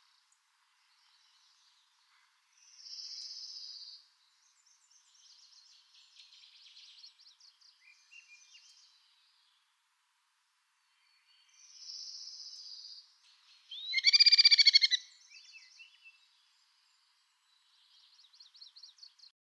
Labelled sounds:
Merlin (Falco columbarius)
- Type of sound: call